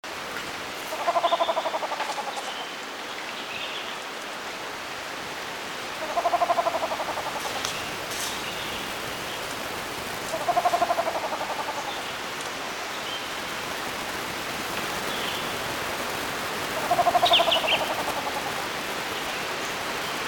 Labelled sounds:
Grey Peacock-Pheasant (Polyplectron bicalcaratum)
- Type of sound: call
- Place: Sessni Camp, Eaglenest, Arunachal Pradesh, India
- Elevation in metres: 1250
- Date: 2017-03-04 14:00
- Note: On open slope with dense vegetation